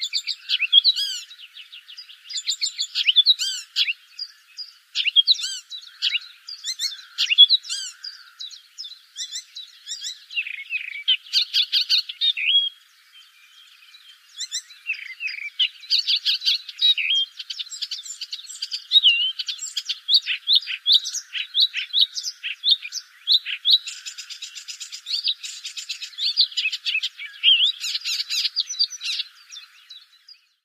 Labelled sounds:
Icterine Warbler (Hippolais icterina)
- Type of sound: song